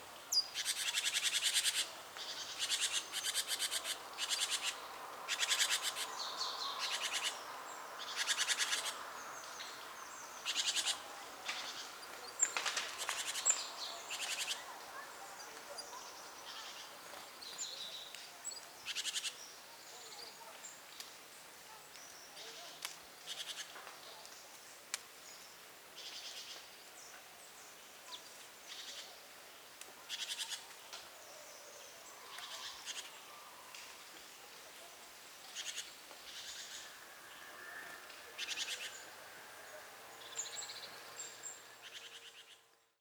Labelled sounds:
Great Tit (Parus major)